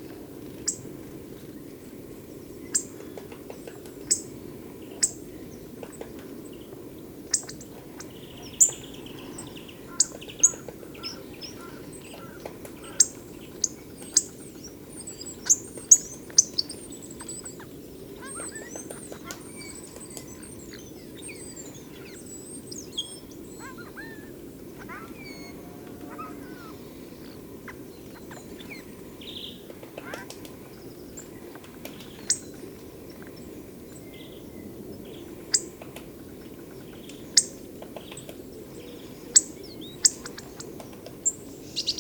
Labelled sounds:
Hawfinch (Coccothraustes coccothraustes)
- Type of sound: song